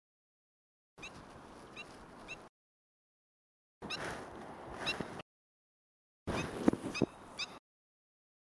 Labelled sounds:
Black-winged Stilt (Himantopus himantopus)
- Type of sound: flight call
- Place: Larnaca, Larnaca, Cyprus
- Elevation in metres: 0
- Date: 2019-09-03 07:30